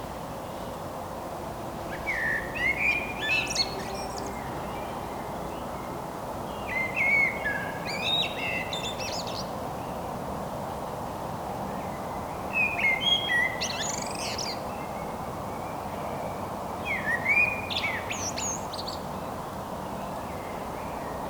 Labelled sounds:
Common Blackbird (Turdus merula)
- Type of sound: song